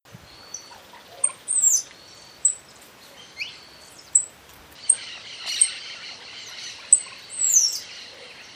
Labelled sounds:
Shiny Cowbird (Molothrus bonariensis)
- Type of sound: song
- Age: adult
- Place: Taquaral de Goiás, Taquaral de Goiás, Goiás, Brazil
- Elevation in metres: 750
- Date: 2022-03-03 7:20